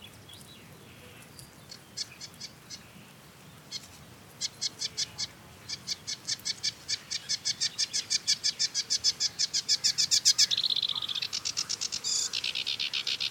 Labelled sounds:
Sedge Warbler (Acrocephalus schoenobaenus)
- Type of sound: song